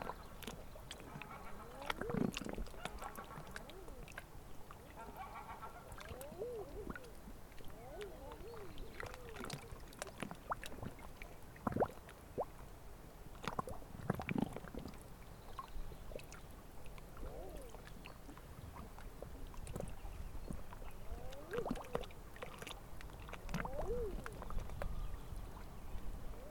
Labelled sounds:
Common Eider (Somateria mollissima)
- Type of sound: call